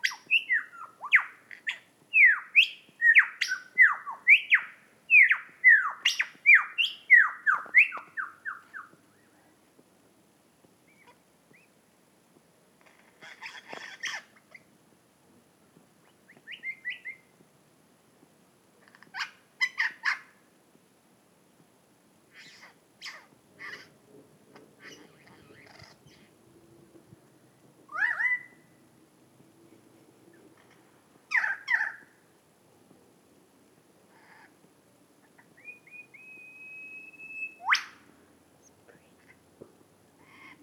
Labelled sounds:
Superb Lyrebird (Menura novaehollandiae)
- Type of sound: song